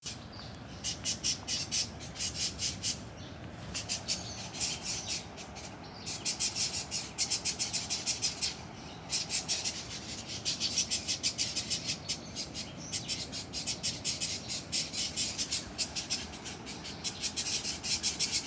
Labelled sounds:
Brown Honeyeater (Lichmera indistincta)
- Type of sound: call
- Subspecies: indistincta
- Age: adult
- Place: Nightcliff, Darwin Municipality, Northern Territory, Australia
- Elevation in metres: 10
- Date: 2023-01-15 07:36
- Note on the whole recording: party of birds gathered together at edge of mangroves, mostly down low near the ground; not mobbing behaviour, but a bit like the "corroboree" of other honeyeater species